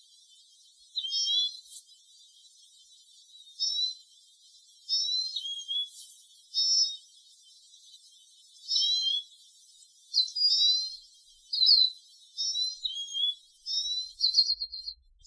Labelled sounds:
Lesser Goldfinch (Spinus psaltria)
- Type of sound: song